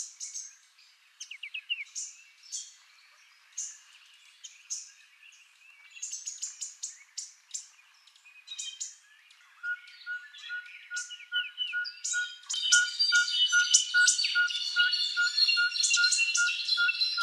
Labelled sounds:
Colima Pygmy Owl (Glaucidium palmarum)
- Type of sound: song